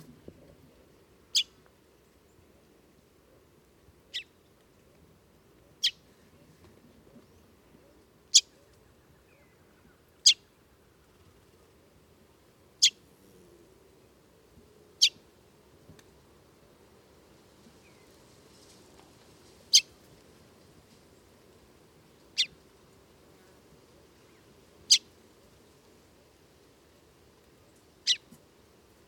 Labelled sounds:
White-throated Seedeater (Sporophila albogularis)
- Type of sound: call
- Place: Damião, Paraíba, Brazil
- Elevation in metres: 600
- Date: 2022-10-27 11:00